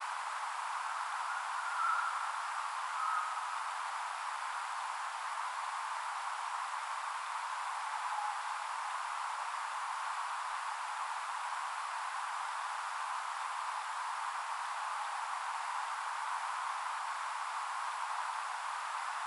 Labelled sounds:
Tawny Owl (Strix aluco)
- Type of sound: call
- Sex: male
- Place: Siebentischwald, Augsburg, Bavarian Swabia, Bavaria, Germany
- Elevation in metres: 500
- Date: 2014-11-22 01:00
- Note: very poor sound-quality - in mixed forest -- sound was trapped